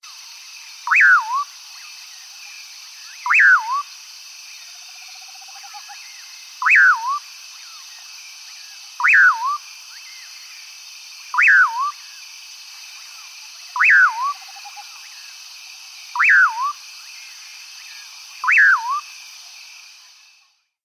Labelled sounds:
Pauraque (Nyctidromus albicollis)
- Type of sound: song
- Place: 'Snipe Spot', Cachoeiras de Macacu, RJ, Brazil
- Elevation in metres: 30
- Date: 2015-08-28 18:30